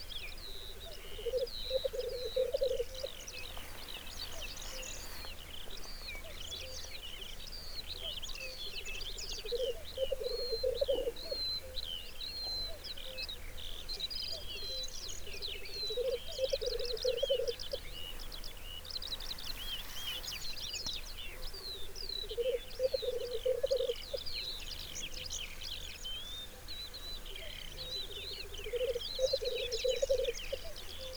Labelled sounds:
Black Grouse (Lyrurus tetrix)
- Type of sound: song